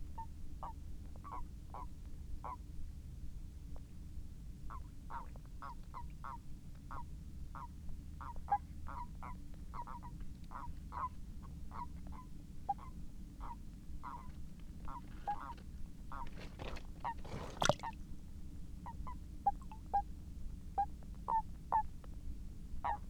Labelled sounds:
Common Toad (Bufo bufo)
- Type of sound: advertisement call